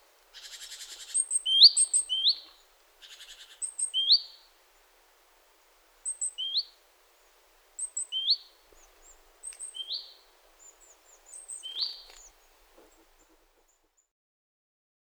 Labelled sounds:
Great Tit (Parus major)